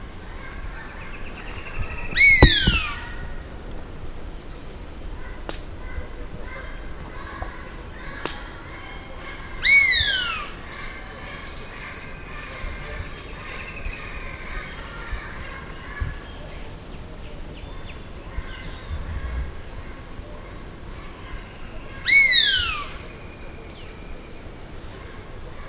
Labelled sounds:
Crane Hawk (Geranospiza caerulescens)
- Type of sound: song
- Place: Iranduba, Amazonas, Brazil
- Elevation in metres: 20
- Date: 2016-10-21 07:30